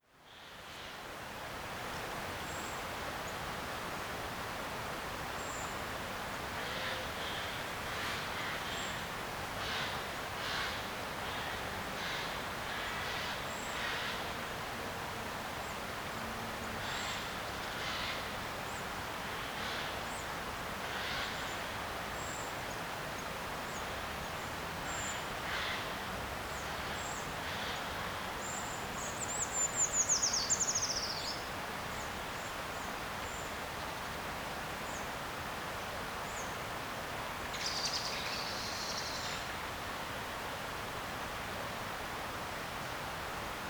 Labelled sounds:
Eurasian Treecreeper (Certhia familiaris)
- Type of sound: call, song
- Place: Naturpark Stromberg-Heuchelberg, Baden-Württemberg, Germany
- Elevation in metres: 300
- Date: 2017-02-04 12:00